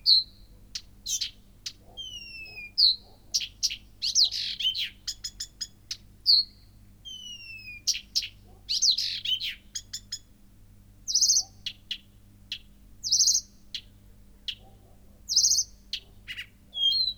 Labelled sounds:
Blyth's Reed Warbler (Acrocephalus dumetorum)